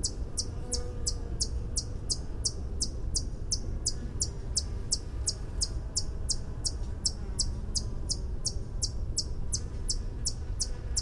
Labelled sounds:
White-eared Hummingbird (Basilinna leucotis)
- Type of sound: song